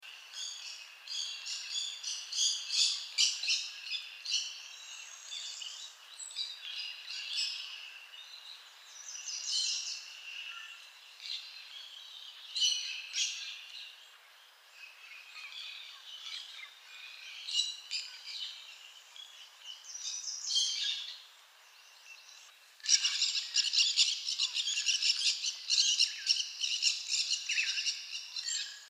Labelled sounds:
Green-cheeked Parakeet (Pyrrhura molinae)
- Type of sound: call
- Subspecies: molinae
- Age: adult
- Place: Refugio Volcanes, Samaipata, Florida, Santa Cruz Department, Bolivia
- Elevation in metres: 1000
- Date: 2021-11-24 10:50
- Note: small flock in flight; interval shortened at 0:22